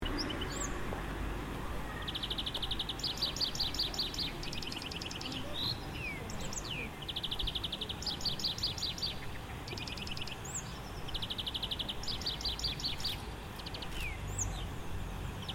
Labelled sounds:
European Greenfinch (Chloris chloris)
- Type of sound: song
- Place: Göttingen, Parkfriedhof Junkerberg cementery, Germany
- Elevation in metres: 180
- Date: 2019-04-14 08:00
- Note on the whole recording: Another recording of the same male as XC469434 both three minutes later